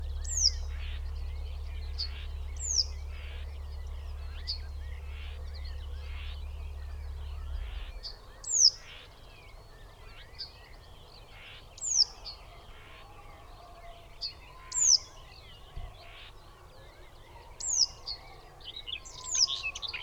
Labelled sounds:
Western Yellow Wagtail (Motacilla flava)
- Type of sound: call, song
- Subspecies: flavissima
- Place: Ryedale District, (near Helperthorpe), North Yorkshire, England, United Kingdom
- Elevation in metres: 80
- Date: 2019-05-12 07:09
- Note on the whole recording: Yellow wagtail call ... song ... not filtered ... pre-amped mics in a SASS ... background noise ... taken from extended recording